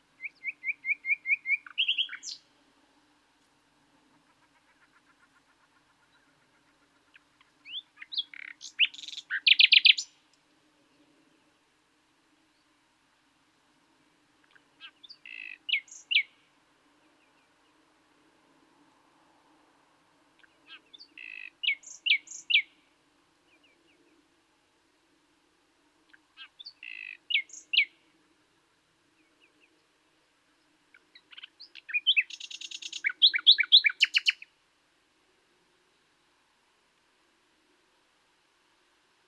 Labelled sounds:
Common Nightingale (Luscinia megarhynchos)
- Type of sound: song